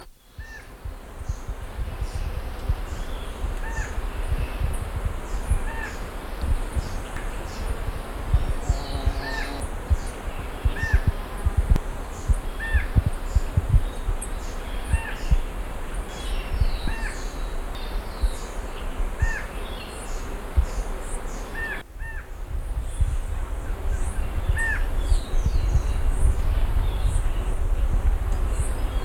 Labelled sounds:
Variable Antshrike (Thamnophilus caerulescens)
- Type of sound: call
- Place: Siberia near Comarapa, Santa Cruz 2400 -, Bolivia
- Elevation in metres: 2700
- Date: 1994-12-28 07:00